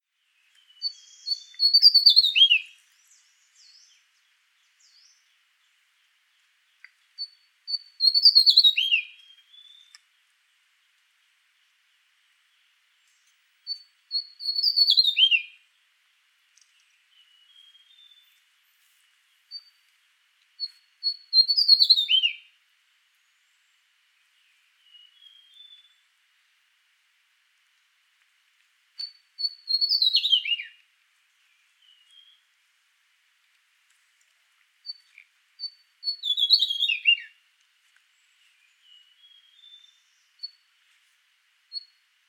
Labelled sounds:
Javan Tesia (Tesia superciliaris)
- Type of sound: song
- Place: Cibodas, Jawa Barat, Indonesia
- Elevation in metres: 1600
- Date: 2016-05-17 09:30